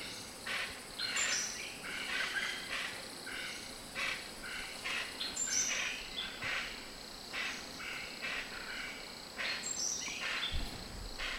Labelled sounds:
Plain Chachalaca (Ortalis vetula)